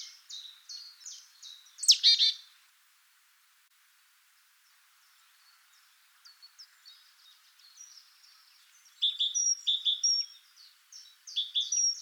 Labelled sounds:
Great Tit (Parus major)